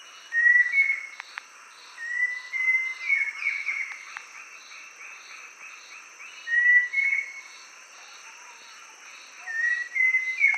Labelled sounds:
Hook-billed Kingfisher (Melidora macrorrhina)
- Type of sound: song